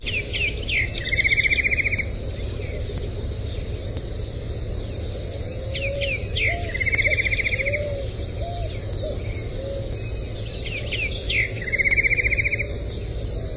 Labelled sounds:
Blue-grey Saltator (Saltator coerulescens)
- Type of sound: song
- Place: Bella Unión, Artigas, Uruguay
- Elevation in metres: 20
- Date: 2013-12-04 07:30